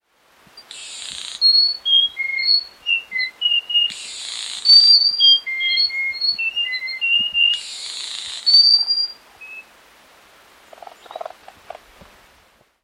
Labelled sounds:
Dark-backed Weaver (Ploceus bicolor)
- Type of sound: duet, song
- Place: Southwell, near Kenton on Sea, Eastern Cape, South Africa
- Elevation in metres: 200
- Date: 2021-06-15 11:08